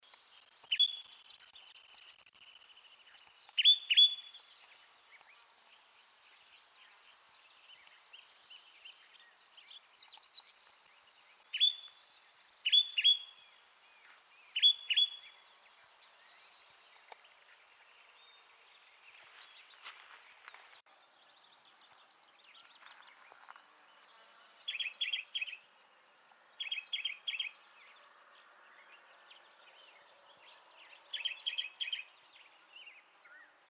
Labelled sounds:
Oak Titmouse (Baeolophus inornatus)
- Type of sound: call, song
- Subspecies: affabilis
- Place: Santa Ana River Valley, San Bernardino Mountains, United States
- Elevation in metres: 1600
- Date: 1996-05-14
- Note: Clark Grade Road; interval shortened at gap